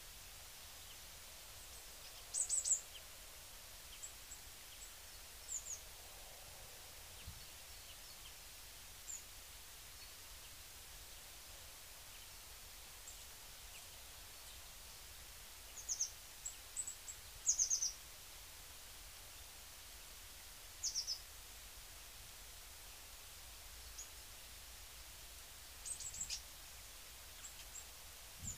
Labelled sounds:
Eurasian Blue Tit (Cyanistes caeruleus)